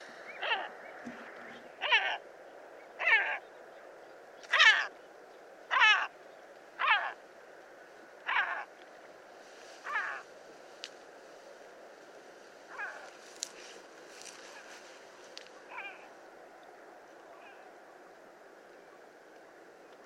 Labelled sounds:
Great Black-backed Gull (Larus marinus)
- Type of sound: alarm call
- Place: Brensholmen, Norway
- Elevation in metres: 10
- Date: 2013-07-22 23:30
- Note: Calls from bird flying from left to right